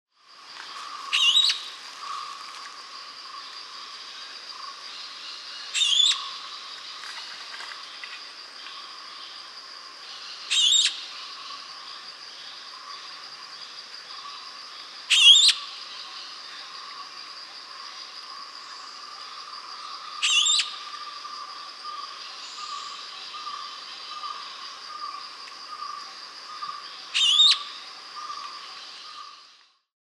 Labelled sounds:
Large Cuckooshrike (Coracina macei)
- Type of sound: call
- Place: Thekkady--Bamboo Grooves, Kumily Thekkady Road, Idukki County, Kerala, India
- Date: 2017-04-12 17:00